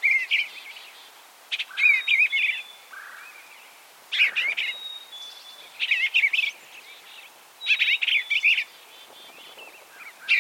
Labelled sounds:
Eastern Bluebird (Sialia sialis)
- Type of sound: song